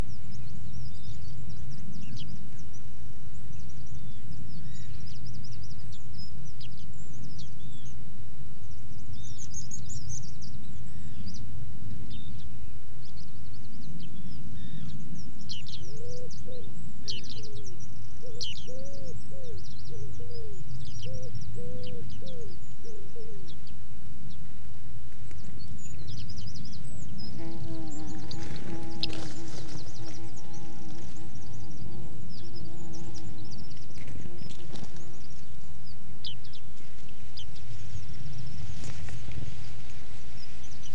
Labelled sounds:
Bearded Reedling (Panurus biarmicus)
- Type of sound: flight call
- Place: Tacumshane, Wexford, County Wexford, Ireland
- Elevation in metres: 0
- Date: 2022-07-21 07:30